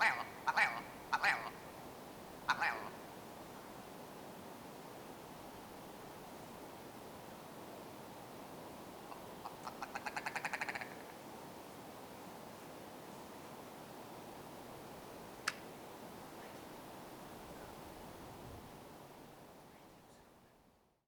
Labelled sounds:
Willow Ptarmigan (Lagopus lagopus)
- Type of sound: song